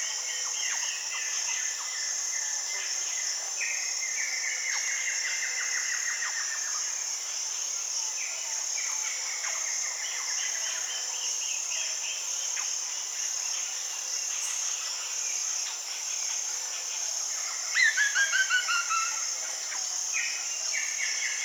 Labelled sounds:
Rufous Twistwing (Cnipodectes superrufus)
- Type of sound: song